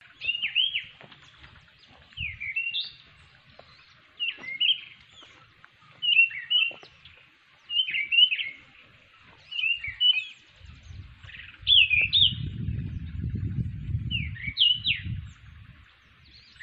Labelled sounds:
Cape Robin-Chat (Cossypha caffra)
- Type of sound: song
- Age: adult
- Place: Loitokitok forest near the outward bound school, Kenya
- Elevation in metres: 1800
- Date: 2021-05-27 15:12
- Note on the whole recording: on a small tree